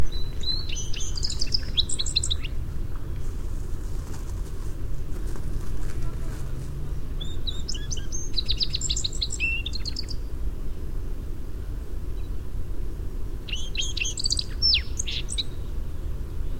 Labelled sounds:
Song Sparrow (Melospiza melodia)
- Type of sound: song
- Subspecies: mexicana
- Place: Botanical Garden UNAM, Mexico
- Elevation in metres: 2300
- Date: 2013-09-20 09:00
- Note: atypic song